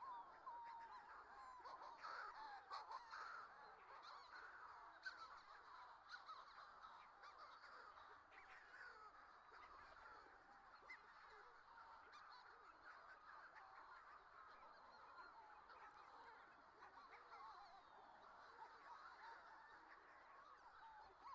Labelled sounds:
Manx Shearwater (Puffinus puffinus)